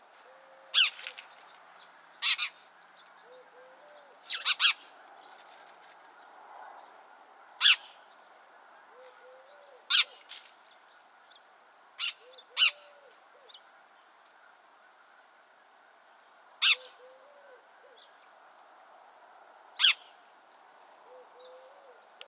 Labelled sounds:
House Sparrow (Passer domesticus)
- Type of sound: call